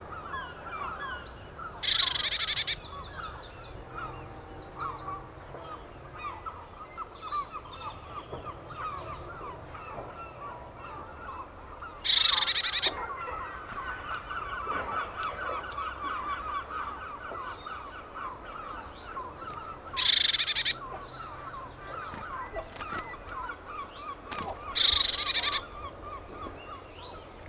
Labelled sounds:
Eurasian Blue Tit (Cyanistes caeruleus)
- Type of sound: call
- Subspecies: obscurus
- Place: Lower Moors, St Mary's, Isles of Scilly, England, United Kingdom
- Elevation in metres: 2
- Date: 2013-02-15 15:39